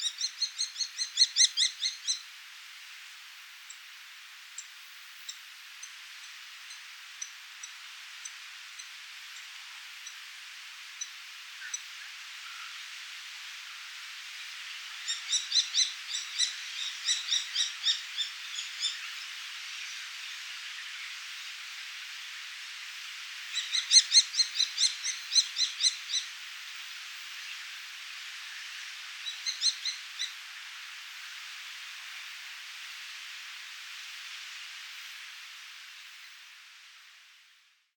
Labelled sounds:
Common Kestrel (Falco tinnunculus)
- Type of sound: begging call